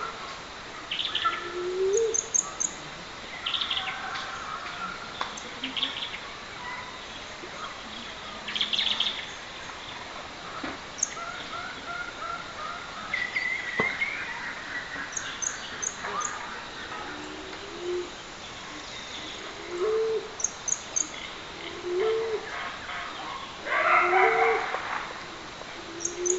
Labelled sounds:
Malagasy Turtle Dove (Nesoenas picturatus)
- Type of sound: song